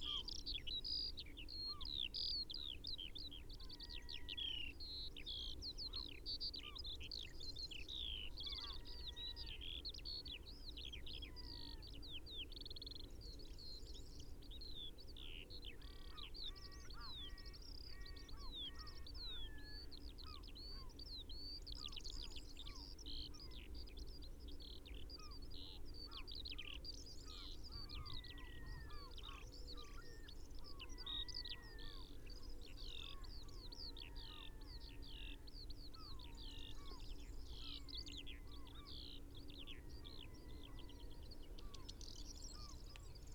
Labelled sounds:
Eurasian Skylark (Alauda arvensis)